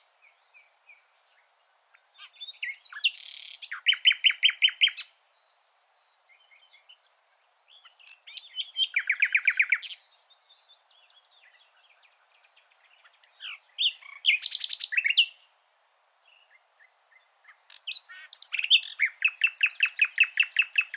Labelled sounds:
Common Nightingale (Luscinia megarhynchos)
- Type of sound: song